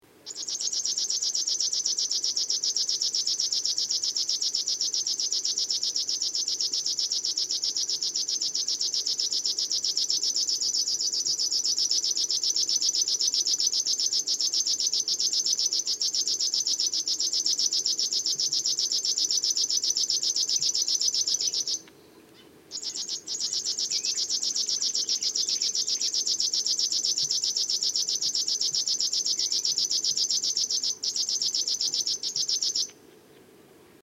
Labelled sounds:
River Warbler (Locustella fluviatilis)
- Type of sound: song
- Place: Koldin, Eastern Bohemia, Czech Republic
- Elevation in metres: 300
- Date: 2008-06-18 00:35